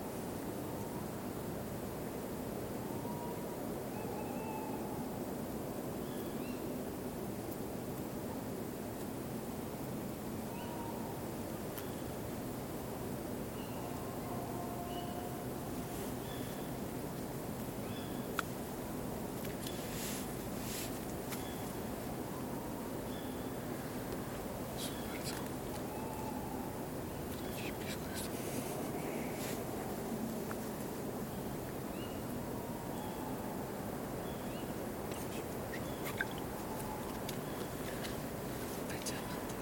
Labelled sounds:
Tawny Owl (Strix aluco)